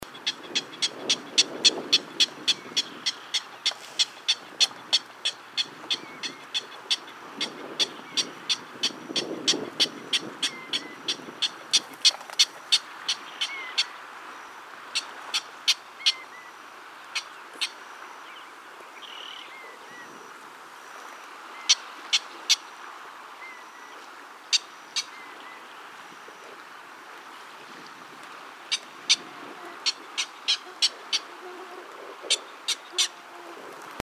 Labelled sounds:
Clapper Rail (Rallus crepitans)
- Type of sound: call
- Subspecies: saturatus
- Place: E of Sabine River Bridge, Cameron Par., LA, United States
- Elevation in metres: 1
- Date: 2011-05-05 18:30
- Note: Vocalizations in response to playback from one of several individuals (unseen) in saltmarsh below bridge